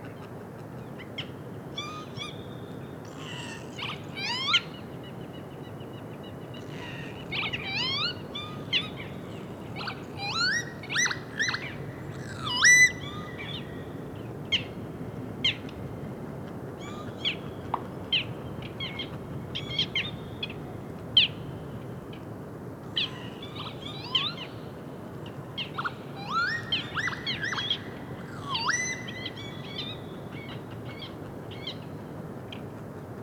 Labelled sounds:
Northern Lapwing (Vanellus vanellus)